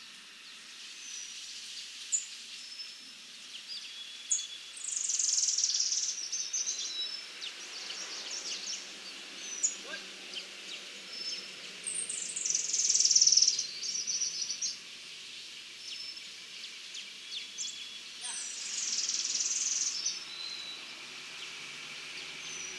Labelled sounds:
Buff-barred Warbler (Phylloscopus pulcher)